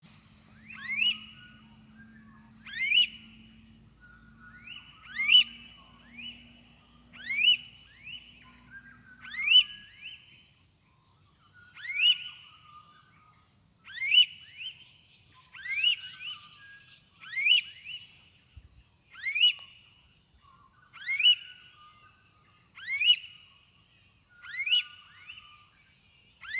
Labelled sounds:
Blue-faced Honeyeater (Entomyzon cyanotis)
- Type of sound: dawn song
- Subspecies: albipennis
- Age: adult
- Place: Pine Creek, Victoria Daly Region, Northern Territory, Australia
- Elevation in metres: 200
- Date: 2022-09-17 05:48
- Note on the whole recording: predawn song